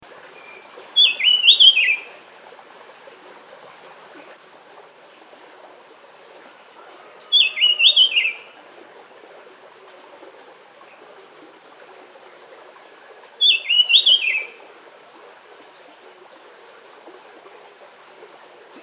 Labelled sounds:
Dusky Fulvetta (Schoeniparus brunneus)
- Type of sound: song
- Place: Hanzhong Shi, Shaanxi Sheng, China
- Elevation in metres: 650
- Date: 2016-05-16 07:50